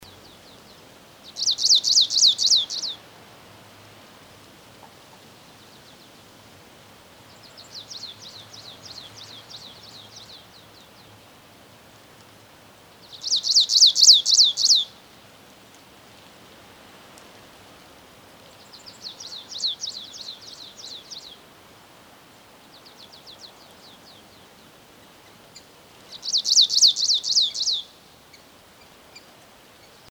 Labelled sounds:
Stripe-tailed Yellow Finch (Sicalis citrina)
- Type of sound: song
- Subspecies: citrina
- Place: Parque Nacional da Serra do Cipó, Minas Gerais State, Brazil
- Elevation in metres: 1200
- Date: 2002-02-13 06:59